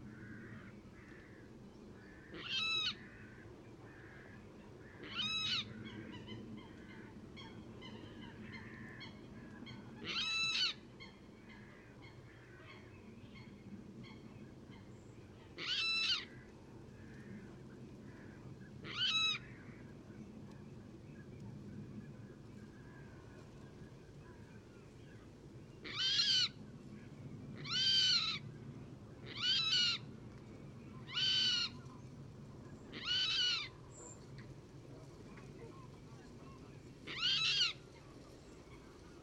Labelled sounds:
Water Rail (Rallus aquaticus)
- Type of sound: call